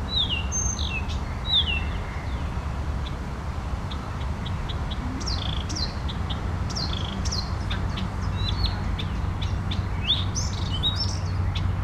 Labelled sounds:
Blyth's Reed Warbler (Acrocephalus dumetorum)
- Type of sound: song